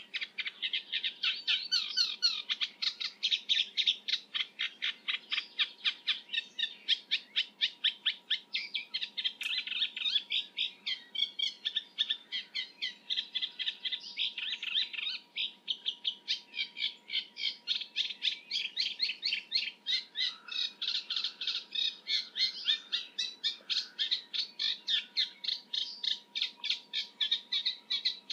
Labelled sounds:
Eurasian Reed Warbler (Acrocephalus scirpaceus)
- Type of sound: song